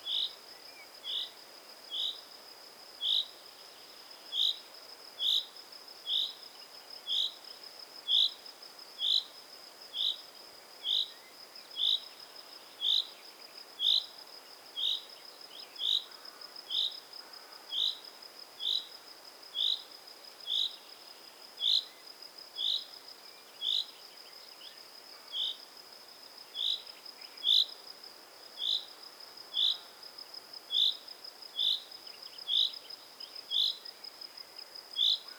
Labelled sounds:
Common Chaffinch (Fringilla coelebs)